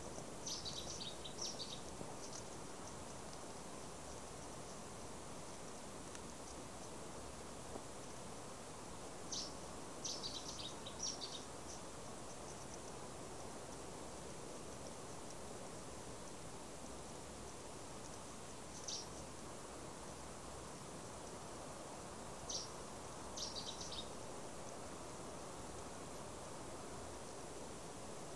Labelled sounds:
Cetti's Warbler (Cettia cetti)
- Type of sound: song